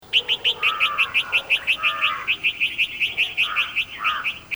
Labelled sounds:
Red-vented Bulbul (Pycnonotus cafer)
- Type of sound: alarm call
- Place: Pune, Pune, Maharashtra, India
- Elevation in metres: 550
- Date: 2010-11-02 08:17
- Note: Habitat: suburban woods Alarm call in response to a Shikra flying overhead